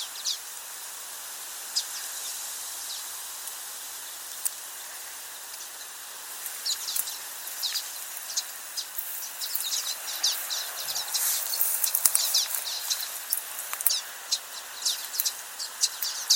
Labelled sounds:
Common Waxbill (Estrilda astrild)
- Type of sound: call